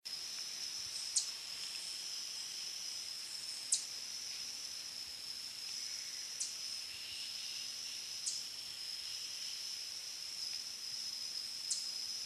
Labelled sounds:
Green Honeycreeper (Chlorophanes spiza)
- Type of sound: call
- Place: Estação Ecológica de Murici, Murici, Alagoas, Brazil
- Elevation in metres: 580
- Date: 2007-12-10 7:25
- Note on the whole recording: DCB 599-10